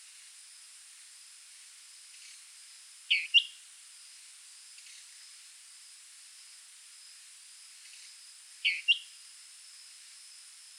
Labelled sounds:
Dwarf Tyrant-Manakin (Tyranneutes stolzmanni)
- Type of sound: song